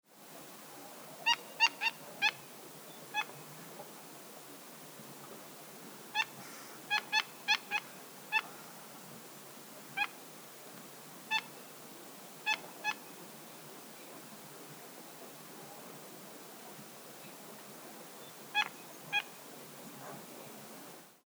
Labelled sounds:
Grey-breasted Mountain Toucan (Andigena hypoglauca)
- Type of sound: call
- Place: Parque Natural Los Nevados, Colombia
- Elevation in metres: 3400
- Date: 2017-02-10 17:12
- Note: Couple present near presumed nesting site. Habitat: elfin forest, pasture